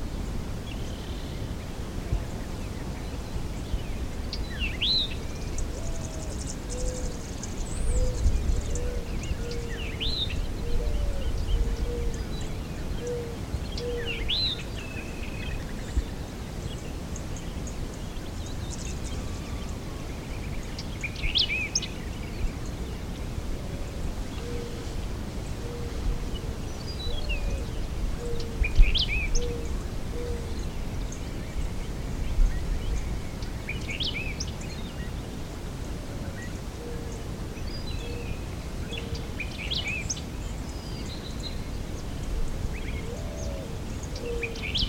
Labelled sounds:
White-eyed Vireo (Vireo griseus)
- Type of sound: song